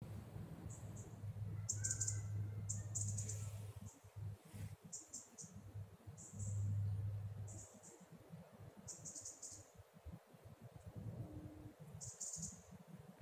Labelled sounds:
European Robin (Erithacus rubecula)
- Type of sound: call, aggressive call
- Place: Arrondissement de l'Haÿ-les-Roses (near Rungis), Val-de-Marne, Île-de-France, France
- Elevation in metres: 80
- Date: 2021-12-25 17:10